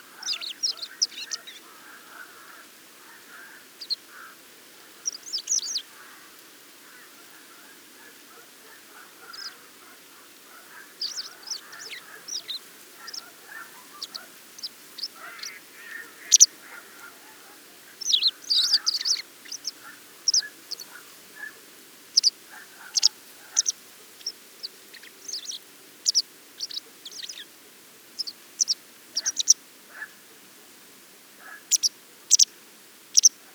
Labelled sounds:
White Wagtail (Motacilla alba)